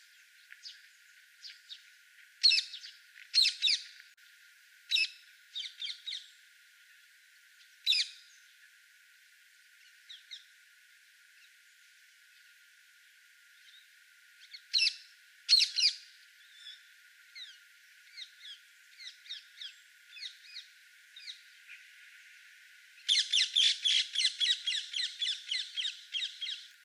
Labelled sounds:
Rose-ringed Parakeet (Psittacula krameri)